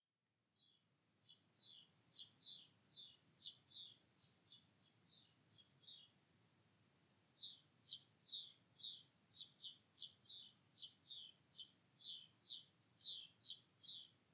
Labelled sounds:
Grey-crowned Rosy Finch (Leucosticte tephrocotis)
- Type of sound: call
- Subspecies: tephrocotis
- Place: Yukon, Unorganized, Yukon, Yukon Territory, Canada
- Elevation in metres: 1800
- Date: 2018-06-04 07:19